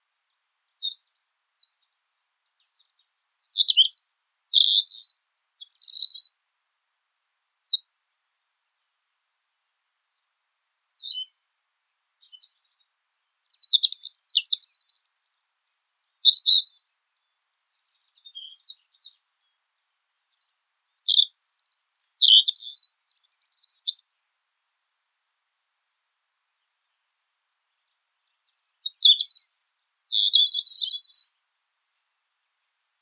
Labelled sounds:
European Robin (Erithacus rubecula)
- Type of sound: song